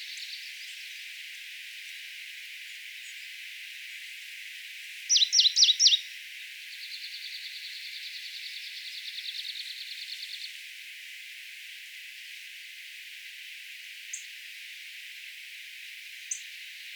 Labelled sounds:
Dusky Warbler (Phylloscopus fuscatus)
- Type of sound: song